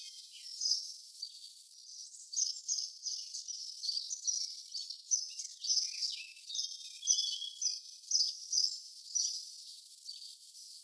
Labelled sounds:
House Sparrow (Passer domesticus)
- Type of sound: call